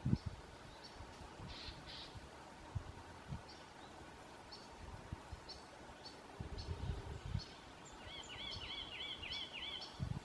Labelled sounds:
Algerian Nuthatch (Sitta ledanti)